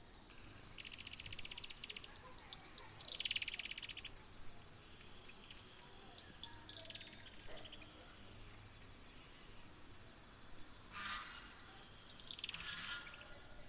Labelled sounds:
Pallid Spinetail (Cranioleuca pallida)
- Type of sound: song
- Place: Brejal, Bananal, São Paulo, Brazil
- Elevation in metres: 1200
- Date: 2016-07-23 17:00